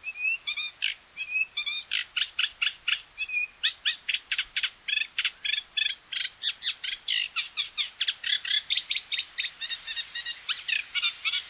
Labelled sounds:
Eurasian Reed Warbler (Acrocephalus scirpaceus)
- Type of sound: song